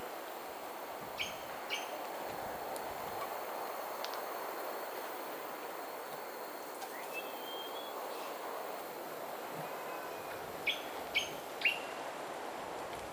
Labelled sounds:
Grey-eared Honeyeater (Lichmera incana)
- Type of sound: song
- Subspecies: flavotincta
- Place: Ilvualam, Vanuatu
- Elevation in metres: 5
- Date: 2020-12-24 15:03